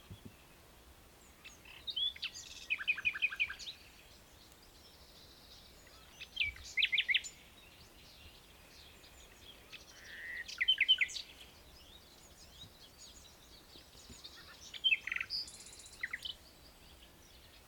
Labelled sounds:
Common Nightingale (Luscinia megarhynchos)
- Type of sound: song